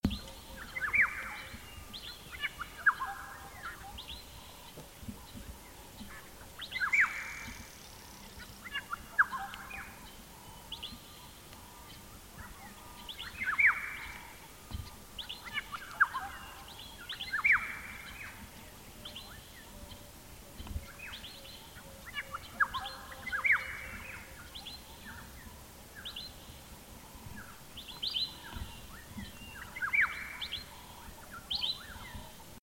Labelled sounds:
Black-headed Oriole (Oriolus larvatus)
- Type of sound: call
- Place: Grahamstown, Western District, Eastern Cape, South Africa
- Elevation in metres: 550
- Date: 2015-08-08 08:00
- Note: Bird heard calling in the early morning on a warm later winter's morning in a valley